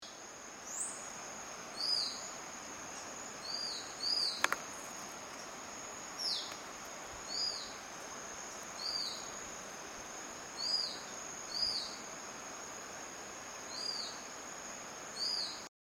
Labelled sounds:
Crimson-collared Tanager (Ramphocelus sanguinolentus)
- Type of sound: call
- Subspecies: sanguinolentus
- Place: Río Santiago Nature Resort, Masica, Atlántida, Honduras
- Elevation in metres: 160
- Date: 2013-12-31 10:00
- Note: Mixed vegetation on steep shrubby hillside (fairly open hábitat). Bird not observed, and unidentified in the field. Later found similar reference recordings for this species. Identification not 100%, but the species was seen in the general area and should be common there